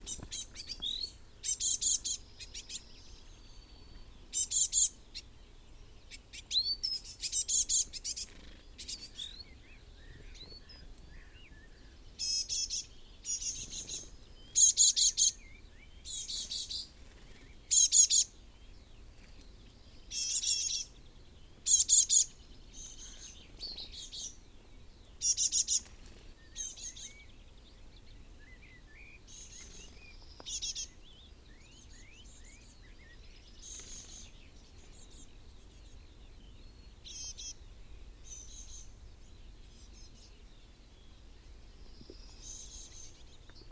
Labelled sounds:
Great Tit (Parus major)
- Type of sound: call
- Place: Ryedale District (near Helperthorpe), North Yorkshire, England, United Kingdom
- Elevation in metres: 80
- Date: 2016-06-13 08:18